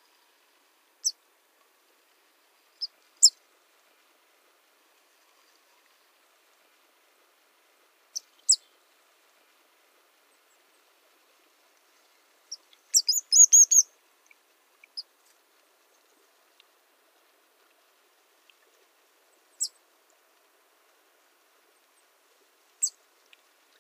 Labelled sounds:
Ochraceous-breasted Flycatcher (Nephelomyias ochraceiventris)
- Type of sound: call